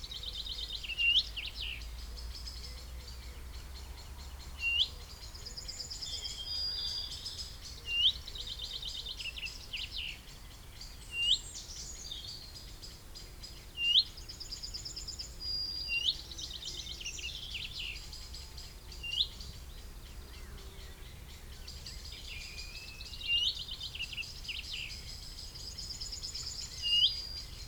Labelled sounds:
Willow Warbler (Phylloscopus trochilus)
- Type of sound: call